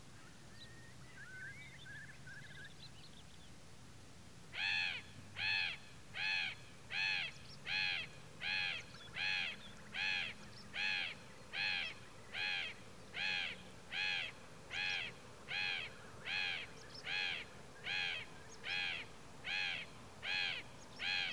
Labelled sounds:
Northern Raven (Corvus corax)
- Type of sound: call
- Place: Ballyvoge, Cork, County Cork, Ireland
- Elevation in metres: 20
- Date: 2022-08-20 07:00